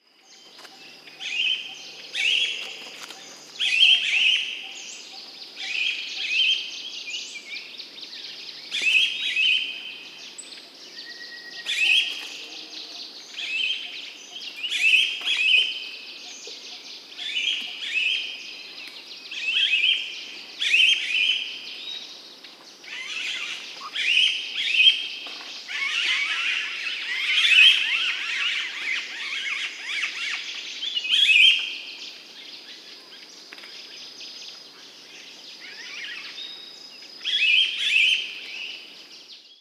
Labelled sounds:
Large Cuckooshrike (Coracina macei)
- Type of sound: call, song
- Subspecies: siamensis
- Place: Thikhong Substation, Thung Yai Naresuan Wildlife Sanctuary, Thailand
- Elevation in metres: 800
- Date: 2017-12-09 07:30